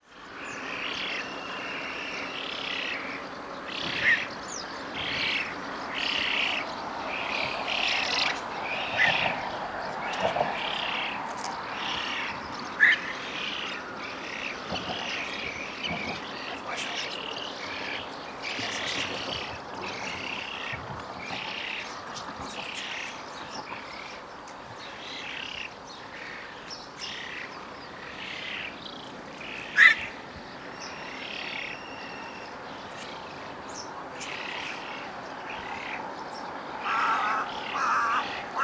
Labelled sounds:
Eurasian Spoonbill (Platalea leucorodia)
- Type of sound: begging call, call
- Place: El Condado (near El Rocío), Huelva, Andalusia, Spain
- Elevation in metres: 0
- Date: 2022-07-02 07:19